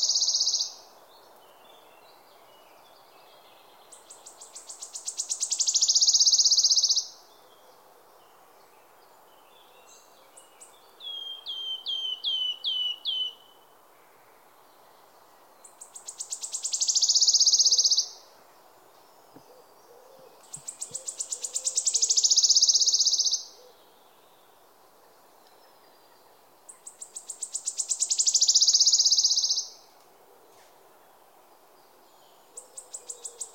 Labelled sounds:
Wood Warbler (Phylloscopus sibilatrix)
- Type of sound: song